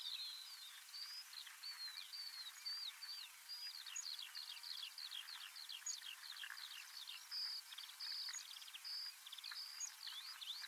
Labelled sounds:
Eurasian Skylark (Alauda arvensis)
- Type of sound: song